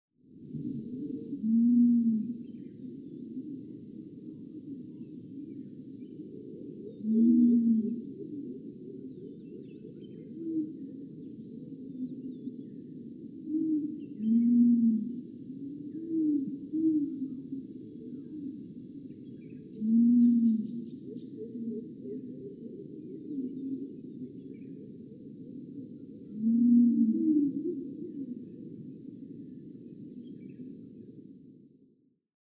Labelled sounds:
Andaman Wood Pigeon (Columba palumboides)
- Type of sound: call
- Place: Kalatang, South Andaman County, Andaman and Nicobar Islands, India
- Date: 2017-04-24 6:30
- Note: ID certainty 70%. Presumably this species which was present. Hoot seemingly different from Green Imperial Pigeon (shorter and lower-pitched)